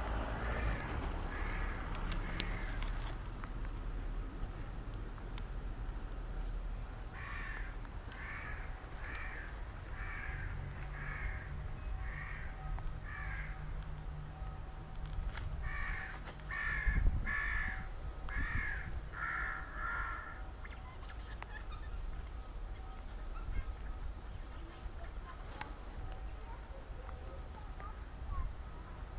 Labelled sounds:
Eurasian Jay (Garrulus glandarius)